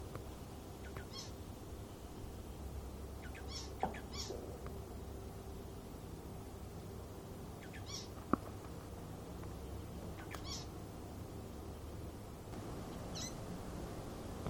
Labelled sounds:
Icterine Warbler (Hippolais icterina)
- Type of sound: call
- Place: Region Hannover (near Uetze), Niedersachsen, Germany
- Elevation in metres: 50
- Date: 2021-05-30 13:30
- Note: Tascam DR-05X – recording not modified. Recorded in trees